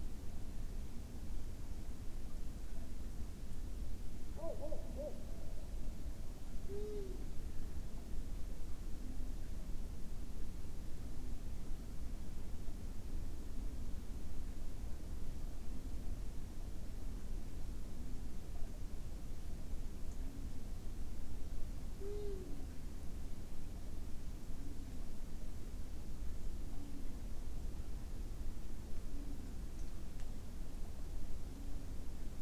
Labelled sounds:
Long-eared Owl (Asio otus)